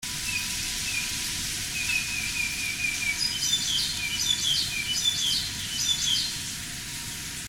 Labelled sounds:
Black-collared Starling (Gracupica nigricollis)
- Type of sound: call, song
- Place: National Taiwan University (near Daan District), Taipei City, Taiwan
- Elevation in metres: 20
- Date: 2013-05-21 09:17